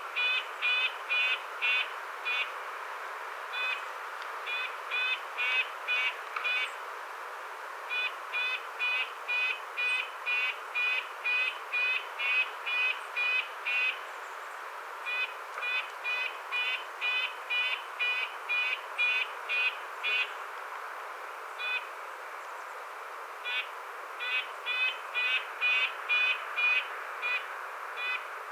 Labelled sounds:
Red-breasted Nuthatch (Sitta canadensis)
- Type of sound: song